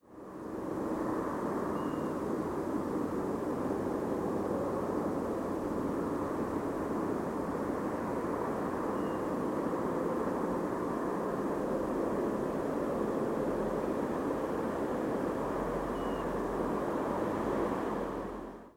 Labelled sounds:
European Golden Plover (Pluvialis apricaria)
- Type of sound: flight call, nocturnal
- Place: Chesterton, Cambridge, United Kingdom
- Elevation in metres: 10
- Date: 2018-09-13 00:39